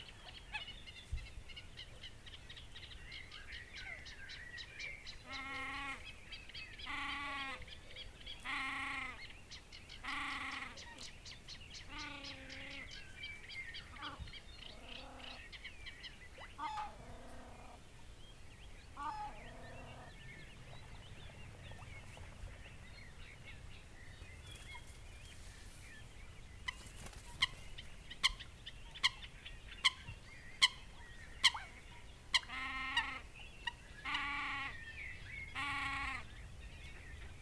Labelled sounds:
Great Crested Grebe (Podiceps cristatus)
- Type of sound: call
- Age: adult
- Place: Arrondissement de Châlons-en-Champagne (near Belval-en-Argonne), Marne, Grand Est, France
- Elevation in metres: 160
- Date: 2022-05-31 21:26